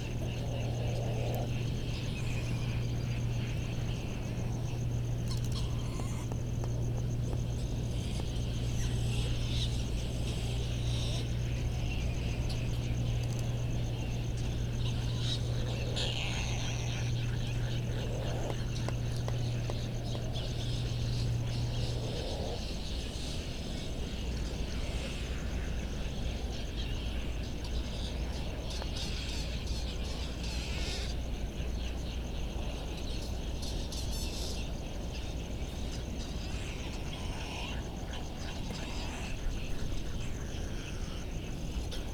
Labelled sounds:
Bonin Petrel (Pterodroma hypoleuca)